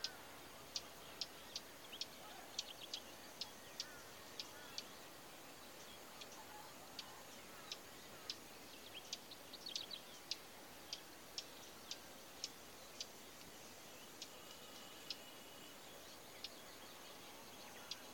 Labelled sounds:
Dusky Warbler (Phylloscopus fuscatus)
- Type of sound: aberrant, call
- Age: adult
- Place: North Keraniganj, Dhaka District, Dhaka Division, Bangladesh
- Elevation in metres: 1
- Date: 2020-12-04 08:00
- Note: 0:18